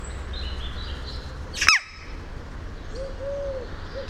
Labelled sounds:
Western Jackdaw (Coloeus monedula)
- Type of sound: flight call
- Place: Ireland (near Cobh), Cork, County Cork, Ireland
- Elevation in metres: 30
- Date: 2021-02-06 9:00